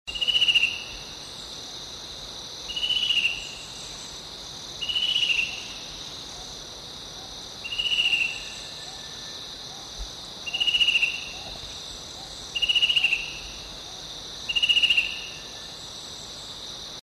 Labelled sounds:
Chestnut-breasted Cuckoo (Cacomantis castaneiventris)
- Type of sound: song
- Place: Arfak Mountains, Vogelkop, Papua, Indonesia